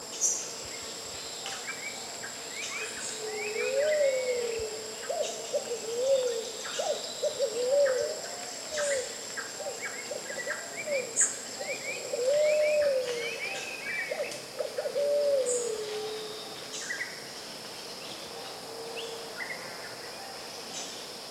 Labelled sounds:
Red-billed Pigeon (Patagioenas flavirostris)
- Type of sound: song
- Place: Barranca el Choncho, Jalisco, Mexico
- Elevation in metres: 200
- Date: 2002-03-29 07:30
- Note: ID certainty 100%. (Archiv. tape 143 side B track 25 seq. A)